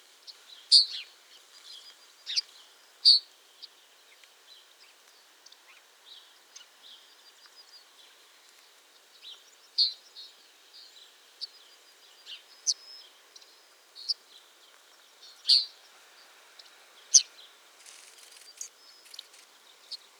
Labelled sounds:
Yellowhammer (Emberiza citrinella)
- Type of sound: alarm call, call, flight call
- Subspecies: citrinella
- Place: Włodawa (near Żłobek), włodawski, lubelskie, Poland
- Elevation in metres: 160
- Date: 2019-03-21 09:00